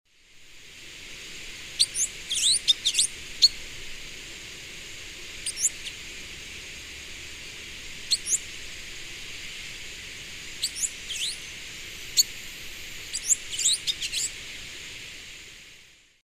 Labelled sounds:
Silver-beaked Tanager (Ramphocelus carbo)
- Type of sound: call, subsong, calls
- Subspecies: carbo
- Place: Napo: Archidona, Ecuador
- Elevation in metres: 600